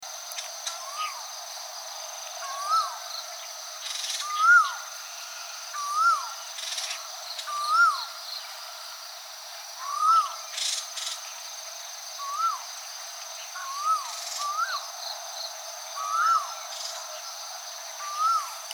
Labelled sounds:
Asian Koel (Eudynamys scolopaceus)
- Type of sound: song
- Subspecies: chinensis
- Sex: female, male
- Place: Matoucun, Xin'an County, Luoyang Shi, Henan Sheng, China
- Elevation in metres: 340
- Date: 2012-08-19 08:00